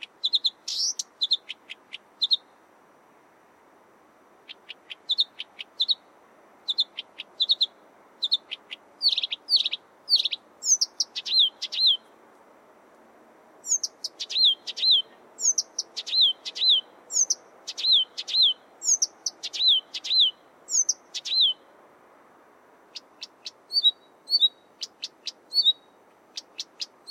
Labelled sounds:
Blyth's Reed Warbler (Acrocephalus dumetorum)
- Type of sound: song